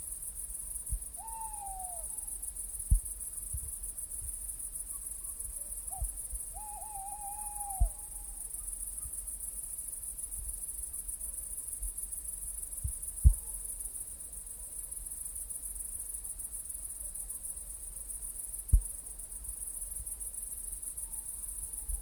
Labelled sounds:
Tawny Owl (Strix aluco)
- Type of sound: song
- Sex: male
- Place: Karcsa, Bodrogköz, Borsod-Abaúj-Zemplén, Hungary
- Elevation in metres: 95
- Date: 2017-07-04 23:00